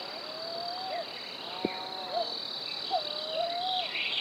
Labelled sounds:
Flores Green Pigeon (Treron floris)
- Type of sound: song
- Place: Kelimutu, Kabupaten Ende, Nusa Tenggara Timur, Indonesia